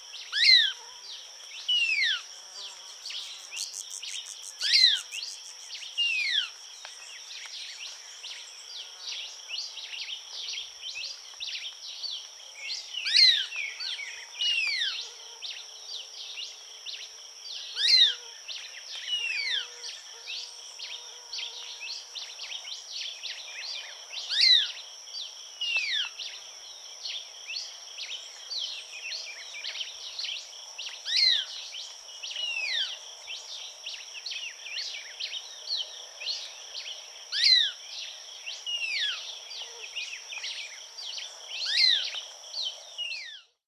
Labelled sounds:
Maranon Spinetail (Synallaxis maranonica)
- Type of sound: song